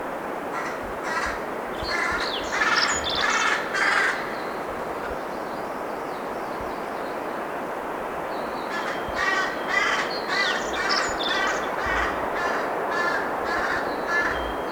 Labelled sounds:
Carrion Crow (Corvus corone)
- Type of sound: call
- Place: Rechka Mishiha village at Baikal Ringing Station, Tankhoy, Irkutsk, Russian Federation
- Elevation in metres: 461
- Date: 2018-05-27 10:05